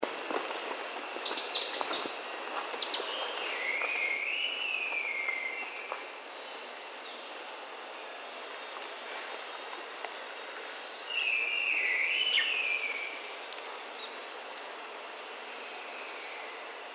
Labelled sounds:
Red-billed Pied Tanager (Lamprospiza melanoleuca)
- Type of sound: call
- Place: Brownsberg, Suriname
- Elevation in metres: 460
- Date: 2011-03-16 09:50
- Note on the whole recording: Natural vocalizations from a flock mixed with Cacicus and other tanagers from canopy about 20m up. Bret Whitney was playing Periporphyrus in the background